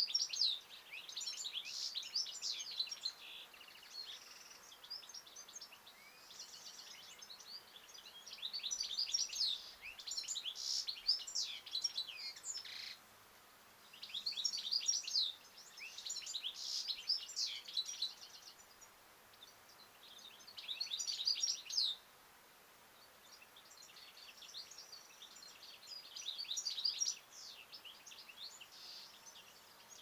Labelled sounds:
European Goldfinch (Carduelis carduelis)